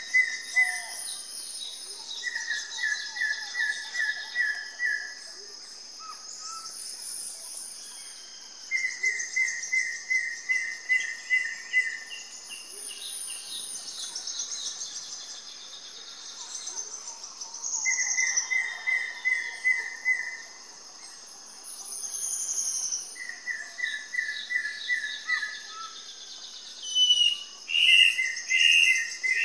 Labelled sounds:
Goeldi's Antbird (Percnostola goeldii)
- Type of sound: song